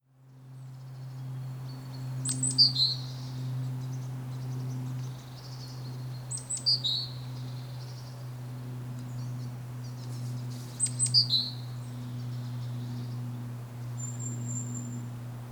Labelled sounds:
Great Tit (Parus major)
- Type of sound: call
- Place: Baden-Württemberg (near Markgröningen), Stuttgart, Baden-Württemberg, Germany
- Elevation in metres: 220
- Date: 2017-02-01